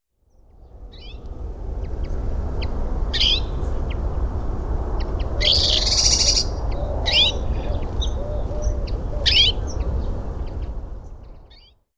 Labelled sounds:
Brambling (Fringilla montifringilla)
- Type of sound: call
- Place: Estany d'Ivars-Vilasana, El Pla d'Urgell, Catalunya, Spain
- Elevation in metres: 240
- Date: 2020-01-18 10:06